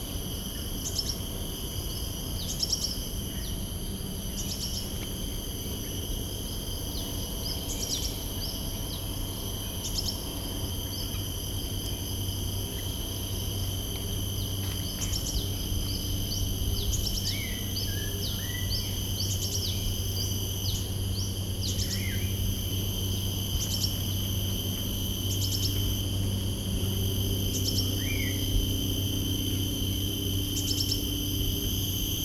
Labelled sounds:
Crimson Sunbird (Aethopyga siparaja)
- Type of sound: song
- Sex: male
- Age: adult
- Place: Pulau Ubin, Singapore
- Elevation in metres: 0
- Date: 2021-07-24 09:30